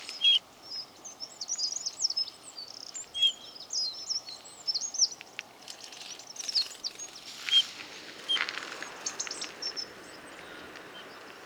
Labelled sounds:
Eurasian Bullfinch (Pyrrhula pyrrhula)
- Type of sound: call
- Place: Arrondissement de Quimper (near Cléden-Cap-Sizun), Finistere, Brittany, France
- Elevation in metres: 60
- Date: 2023-10-15 08:30